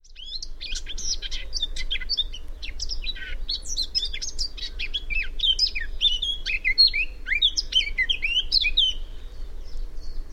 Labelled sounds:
Eurasian Blackcap (Sylvia atricapilla)
- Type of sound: song
- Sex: male
- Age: adult
- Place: Haut de Saulcy, Lemud, Moselle, Grand Est, France
- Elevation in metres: 220
- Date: 2020-04-11 19:30